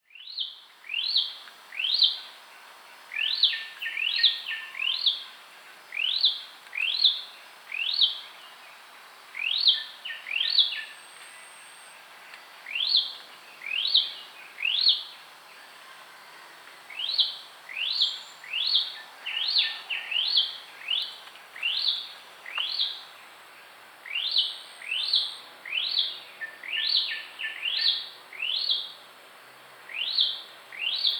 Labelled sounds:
Dark-necked Tailorbird (Orthotomus atrogularis)
- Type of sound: duet, song
- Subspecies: atrogularis
- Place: Telecom Road, Wang Mai village, Chumphon, Thailand
- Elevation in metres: 380
- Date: 2018-10-21 08:21
- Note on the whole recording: Duet starts at 1:58